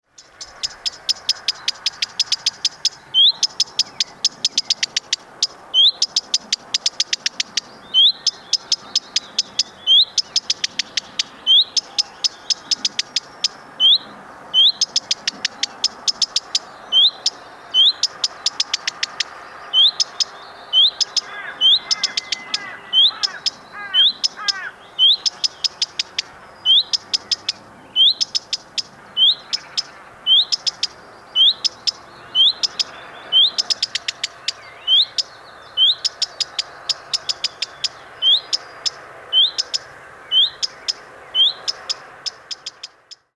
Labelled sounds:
Common Redstart (Phoenicurus phoenicurus)
- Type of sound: alarm call
- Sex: male
- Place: Cheesegate Nab, Holmfirth, West Yorkshire, England, United Kingdom
- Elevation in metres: 340
- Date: 2022-06-16 18:25